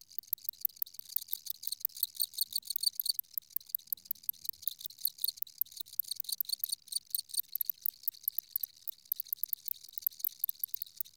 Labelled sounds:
Field Cricket (Gryllus campestris)
- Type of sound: courtship song